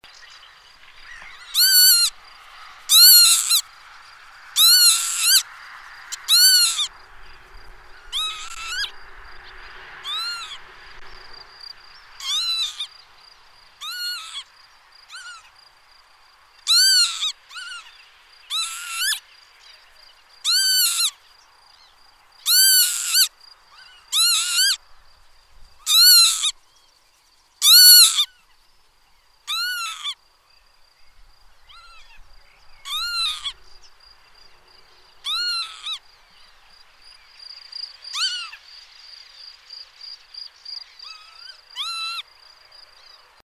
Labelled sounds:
Northern Lapwing (Vanellus vanellus)
- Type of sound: alarm call, flight call
- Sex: male
- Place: Gmina Somianka (near Popowo Kościelne), Wyszków County, Masovian Voivodeship, Poland
- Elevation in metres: 80
- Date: 2014-05-25 18:55